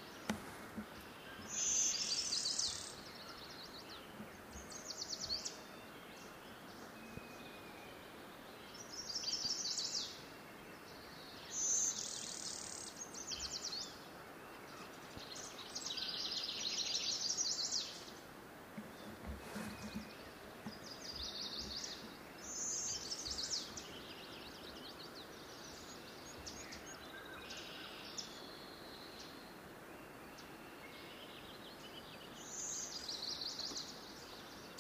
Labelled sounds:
Blue-winged Warbler (Vermivora cyanoptera)
- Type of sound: song